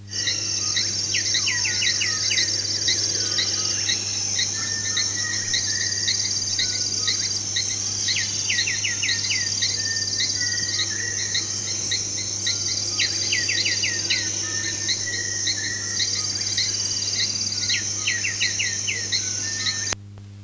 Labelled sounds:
White-winged Becard (Pachyramphus polychopterus)
- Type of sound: song
- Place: Cocha Cashu Biological Station, Manu National Park, Peru
- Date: 2001-10-02